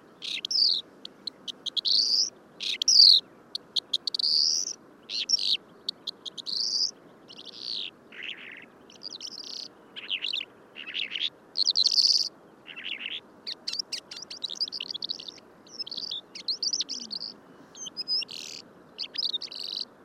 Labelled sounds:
Calandra Lark (Melanocorypha calandra)
- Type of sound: song